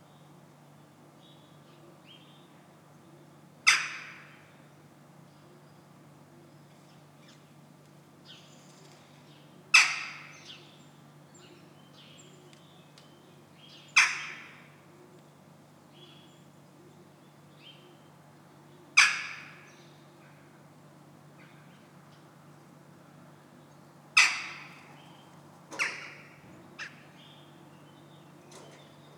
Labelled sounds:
Western Jackdaw (Coloeus monedula)
- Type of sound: call